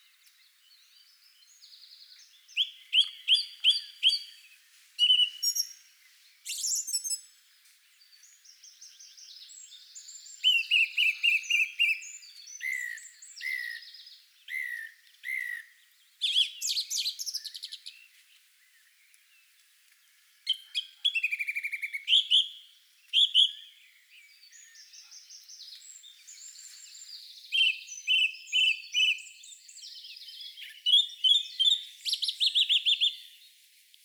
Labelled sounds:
Song Thrush (Turdus philomelos)
- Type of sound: song
- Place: Houthem Dorp (near Komen-Waasten), Henegouwen, Waals Gewest, Belgium
- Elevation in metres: 20
- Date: 2024-05-01 07:00